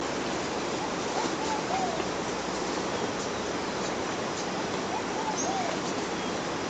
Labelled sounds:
Ruddy Pigeon (Patagioenas subvinacea)
- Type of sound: song
- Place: Santa María, Boyacá, Colombia
- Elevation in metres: 1900
- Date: 2016-05-14 15:00
- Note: Muy vocal después de la lluvia / Very vowel after the rain